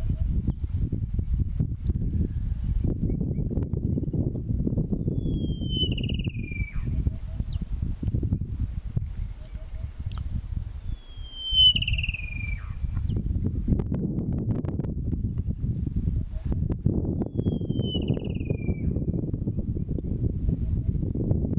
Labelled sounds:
African Rock Pipit (Anthus crenatus)
- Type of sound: song